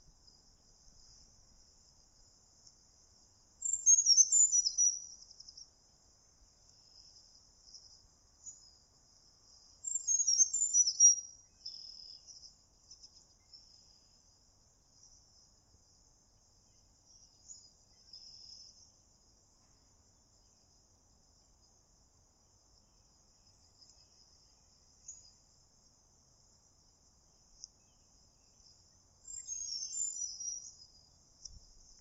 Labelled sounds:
Brown Creeper (Certhia americana)
- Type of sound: song
- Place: LaPlatte River Marsh Natural Area, United States
- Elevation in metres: 30
- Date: 2012-05-06 11:00